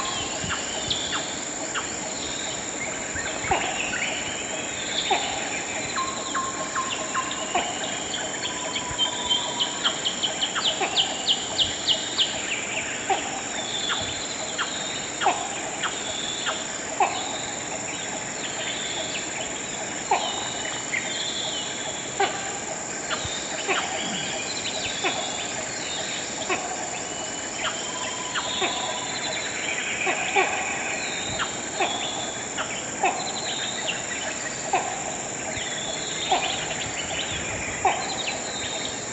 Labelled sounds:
Wrinkled Hornbill (Rhabdotorrhinus corrugatus)
- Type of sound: call